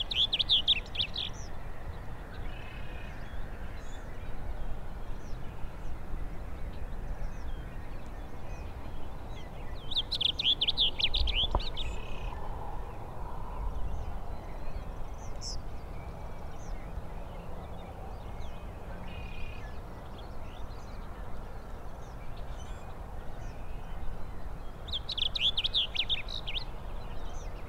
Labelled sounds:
Blue Grosbeak (Passerina caerulea)
- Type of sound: song